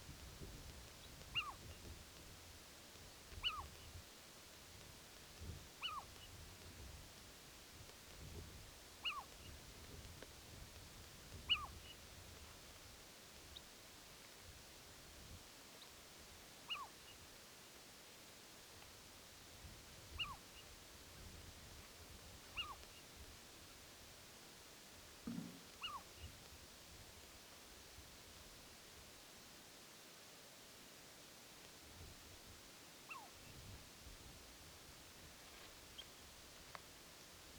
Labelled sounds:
Little Owl (Athene noctua)
- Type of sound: nocturnal flight call